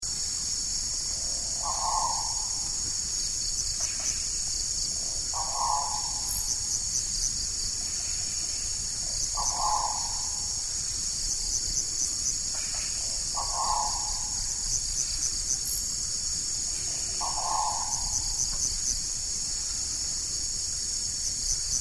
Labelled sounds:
Togian Boobook (Ninox burhani)
- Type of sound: song
- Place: Pulau Batudaka, Togian Islands, nr Unauna, Indonesia
- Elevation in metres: 90
- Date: 2011-06-22 21:45